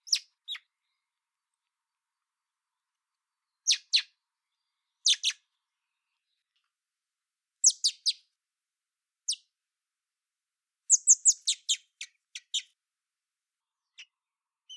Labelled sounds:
Common Blackbird (Turdus merula)